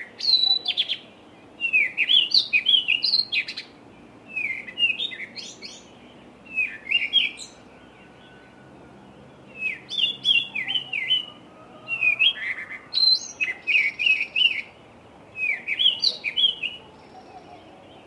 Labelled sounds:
Cape Robin-Chat (Cossypha caffra)
- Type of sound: song